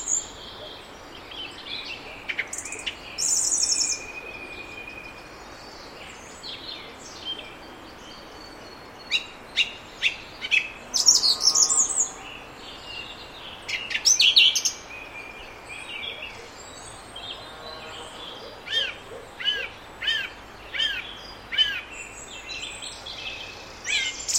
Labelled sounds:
Song Thrush (Turdus philomelos)
- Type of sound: song